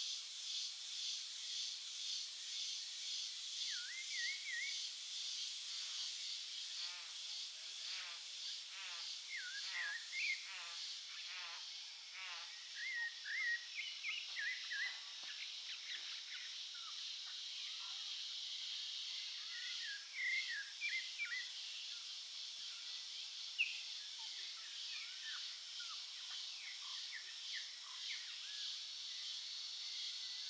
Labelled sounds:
Pale-breasted Thrush (Turdus leucomelas)